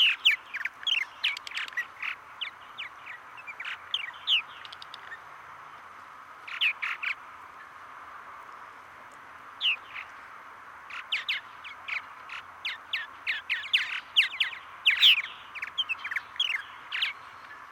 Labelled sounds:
Purple Martin (Progne subis)